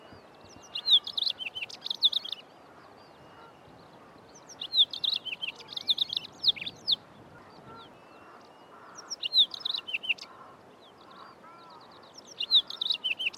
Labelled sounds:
White-throated Canary (Crithagra albogularis)
- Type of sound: dawn song
- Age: adult
- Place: Emthanjeni Local Municipality, Bo-Karoo, Northern Cape, South Africa
- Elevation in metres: 1300
- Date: 2020-10-15 07:30
- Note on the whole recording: Bird calling from a low bush before sunrise in the early morning in springtime near a very large dam